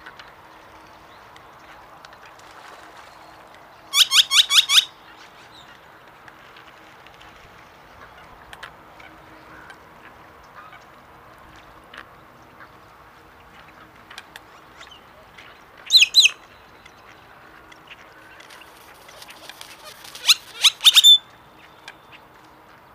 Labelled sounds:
Great-tailed Grackle (Quiscalus mexicanus)
- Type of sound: song